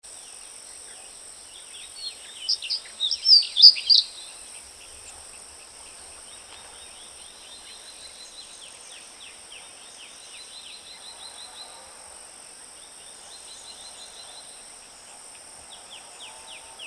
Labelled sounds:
African Stonechat (Saxicola torquatus)
- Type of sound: song
- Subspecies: salax
- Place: Lake Awing, Bamenda Highlands, Cameroon
- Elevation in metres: 2100
- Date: 2012-03-06
- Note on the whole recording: A lone male singing from the edge of a copse of eucalyptus trees